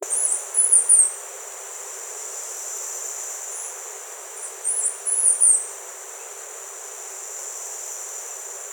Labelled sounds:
Chestnut-capped Brushfinch (Arremon brunneinucha)
- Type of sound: song
- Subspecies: frontalis
- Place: Tandayapa Bird Lodge, Pichincha, Ecuador
- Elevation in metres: 2000
- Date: 2002-11-24 00:00